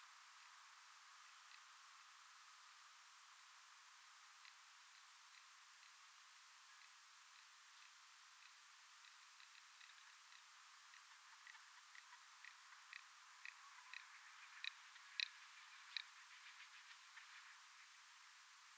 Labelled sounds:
Garganey (Spatula querquedula)
- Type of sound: nocturnal flight call
- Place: Osona (near Prats de Lluçanès), Barcelona, Catalunya, Spain
- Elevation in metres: 700
- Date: 2021-03-18 22:30